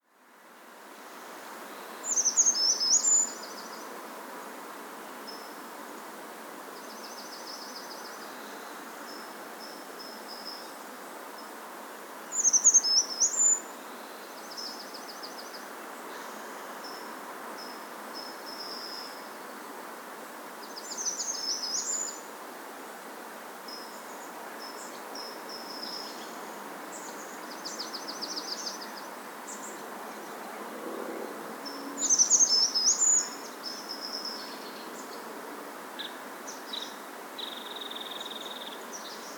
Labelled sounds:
Brown Creeper (Certhia americana)
- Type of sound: song
- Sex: male
- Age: adult
- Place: Cambria, San Luis Obispo County, California, United States
- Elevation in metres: 70
- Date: 2022-06-11 18:58
- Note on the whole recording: Per Peterson's, western and eastern BRCR songs start on a high note, but Western BRCR song's often end on high note, the eastern ends on a low note. (iXY Röde cardioid stereo mic, iphone 5s, Voice Record Pro app)